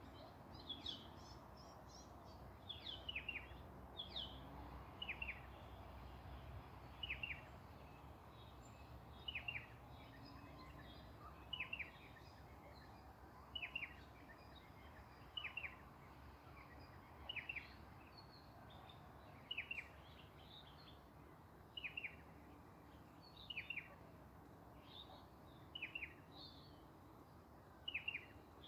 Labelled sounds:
Striated Pardalote (Pardalotus striatus)
- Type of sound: song